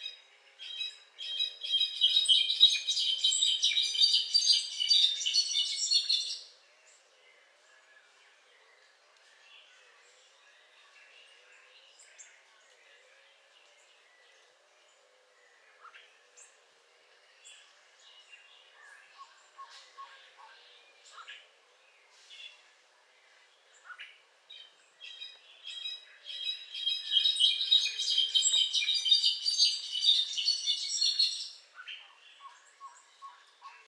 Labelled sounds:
Brown-backed Solitaire (Myadestes occidentalis)
- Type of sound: song